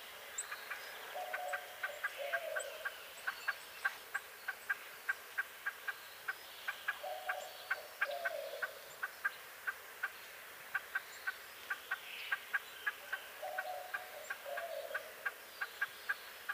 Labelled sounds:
Cactus Wren (Campylorhynchus brunneicapillus)
- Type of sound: call